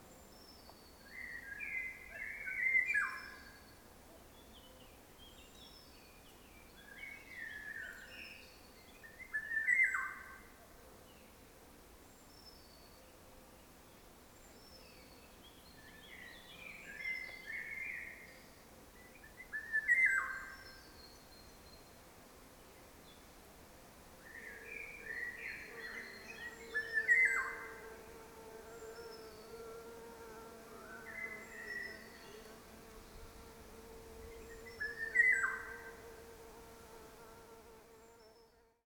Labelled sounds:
Eurasian Golden Oriole (Oriolus oriolus)
- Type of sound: song
- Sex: male
- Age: adult
- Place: Arrondissement de Poitiers (near Quinçay), Vienne, Nouvelle-Aquitaine, France
- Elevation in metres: 140
- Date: 2011-05-02 17:00